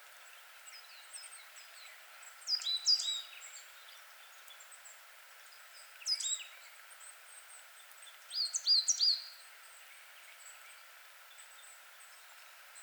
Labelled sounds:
Coal Tit (Periparus ater)
- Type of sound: song